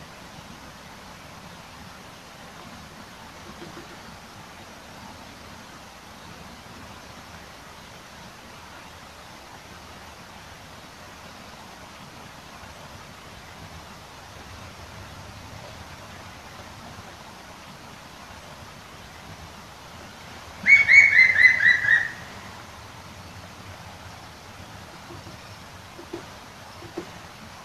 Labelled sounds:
European Green Woodpecker (Picus viridis)
- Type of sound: call